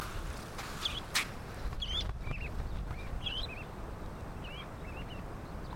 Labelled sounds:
Semipalmated Plover (Charadrius semipalmatus)
- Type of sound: alarm call, call
- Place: Praia da cigana, Laguna, Santa Catarina, Brazil
- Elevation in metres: 0
- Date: 2015-05-13 11:00